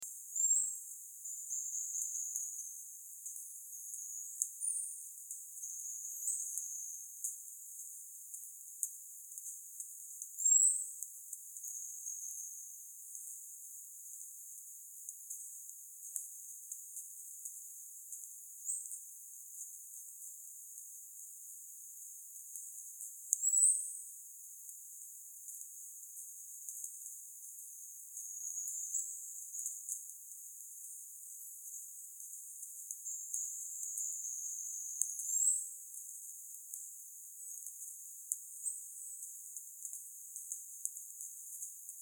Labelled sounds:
Golden-breasted Fruiteater (Pipreola aureopectus)
- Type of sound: call
- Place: Pico Humboldt Trail, Parque Nacional Sierra Nevada, Mérida, Venezuela
- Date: 2007-01-12 06:30